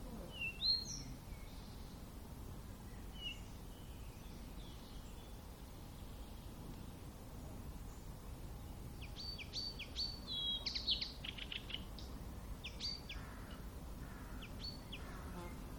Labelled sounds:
Blyth's Reed Warbler (Acrocephalus dumetorum)
- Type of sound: call, song
- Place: Region Hannover (near Langenhagen), Niedersachsen, Germany
- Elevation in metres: 50
- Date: 2021-06-22 17:59
- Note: Tascam DR-05X – recording not modified. Habitat: Trees along small road with waste land